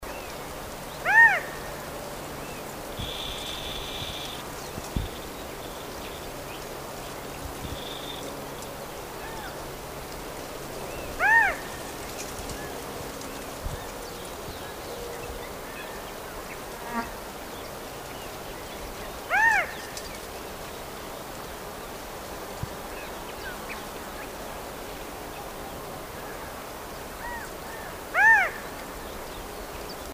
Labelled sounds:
California Quail (Callipepla californica)
- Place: Chicauma, Chile
- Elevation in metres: 690
- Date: 2008-10-03 16:30